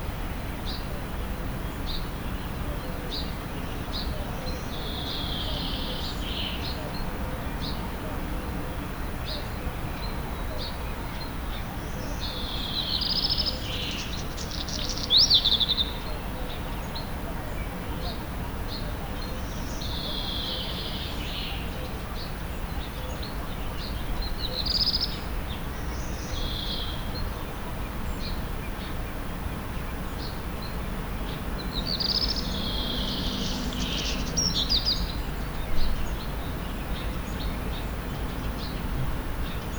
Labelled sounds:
Black Redstart (Phoenicurus ochruros)
- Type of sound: song